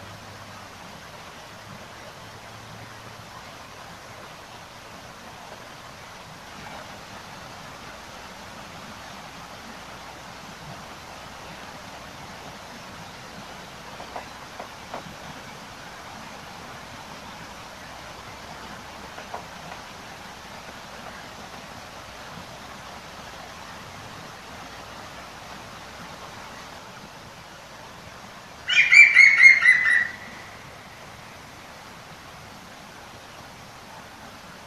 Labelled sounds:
European Green Woodpecker (Picus viridis)
- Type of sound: call